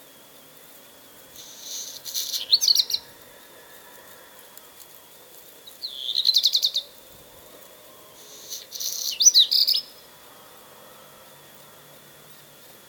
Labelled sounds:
Black Redstart (Phoenicurus ochruros)
- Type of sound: song